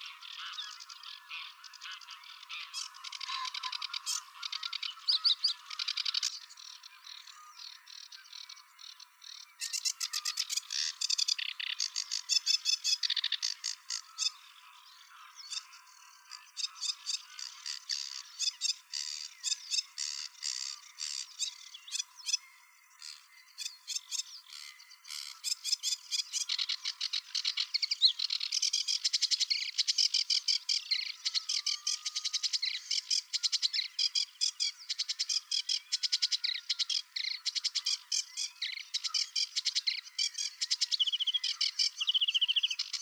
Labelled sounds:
Sedge Warbler (Acrocephalus schoenobaenus)
- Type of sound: song